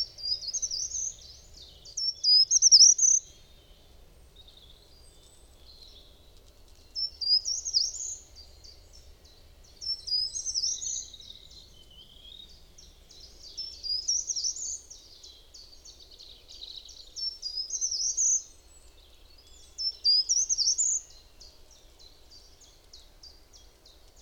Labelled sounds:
Short-toed Treecreeper (Certhia brachydactyla)